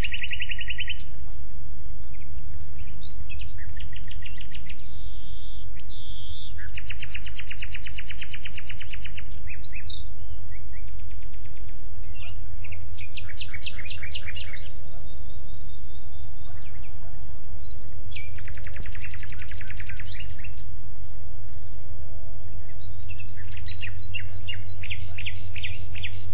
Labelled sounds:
Common Nightingale (Luscinia megarhynchos)
- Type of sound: song